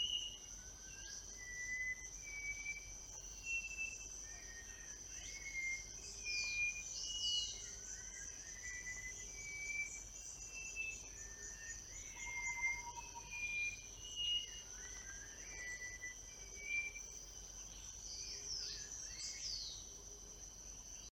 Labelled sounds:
Sooty-capped Babbler (Malacopteron affine)
- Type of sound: song